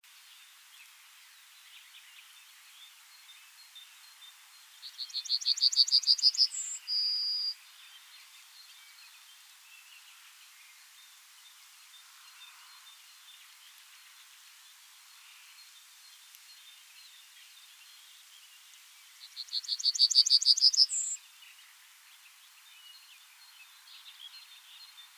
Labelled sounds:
Yellowhammer (Emberiza citrinella)
- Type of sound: song
- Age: adult
- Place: Brandenburg, Laßzinswiesen near Schönwalde, Germany
- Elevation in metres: 30
- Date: 2021-05-15 11:18